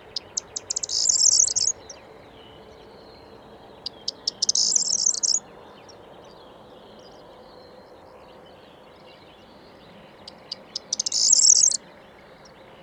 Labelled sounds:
Corn Bunting (Emberiza calandra)
- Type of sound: song